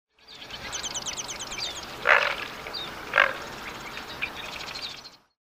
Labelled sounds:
Great Blue Heron (Ardea herodias)
- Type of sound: flight call
- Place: north end of Garst Rd, Calipatria, Imperial County, California, United States
- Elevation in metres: -70
- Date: 2018-01-31 09:36
- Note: called as landing